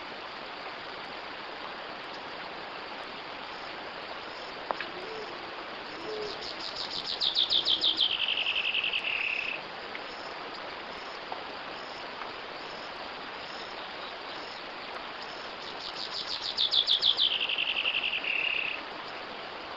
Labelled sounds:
Cone-billed Tanager (Conothraupis mesoleuca)
- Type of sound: song